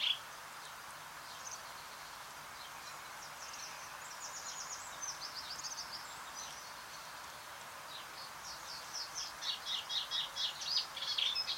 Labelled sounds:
Melodious Warbler (Hippolais polyglotta)
- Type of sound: song